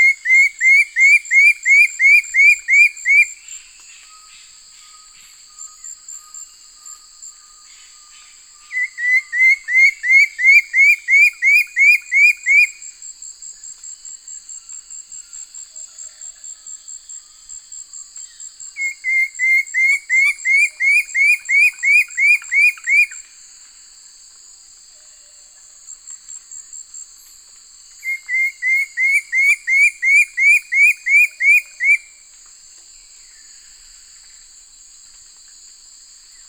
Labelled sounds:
Fulvous Antshrike (Frederickena fulva)
- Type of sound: song